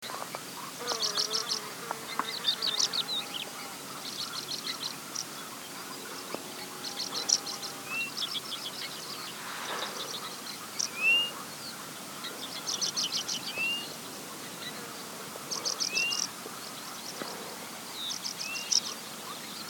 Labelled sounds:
African Pipit (Anthus cinnamomeus)
- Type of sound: song
- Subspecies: rufuloides
- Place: South Africa Benfontijn Gamereserve, Lejweleputswa, Free State, South Africa
- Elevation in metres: 1200
- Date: 2013-01-21